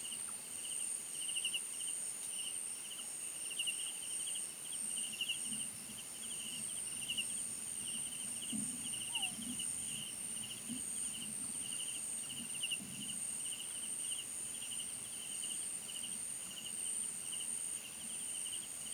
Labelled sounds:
Collared Scops Owl (Otus lettia)
- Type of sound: song